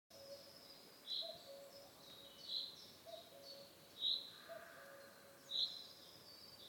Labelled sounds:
Common Cuckoo (Cuculus canorus)
- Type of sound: song
- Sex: male
- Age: adult
- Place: Giffaumont-Champaubert, Marne, Grand Est, France
- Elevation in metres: 160
- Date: 2021-04-20 14:47
- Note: Forêt. Spécimen enregistré d'assez loin. Temps ensoleillé